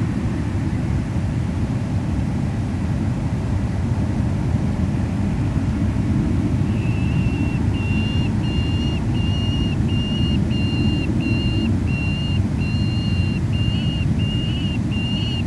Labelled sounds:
Peregrine Falcon (Falco peregrinus)
- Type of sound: flight call